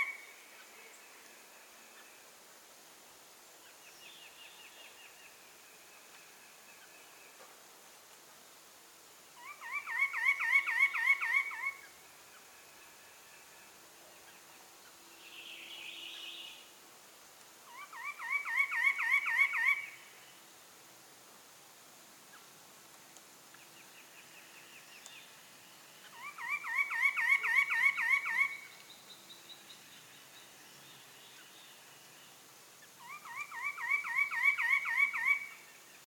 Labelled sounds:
White-breasted Nuthatch (Sitta carolinensis)
- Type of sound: song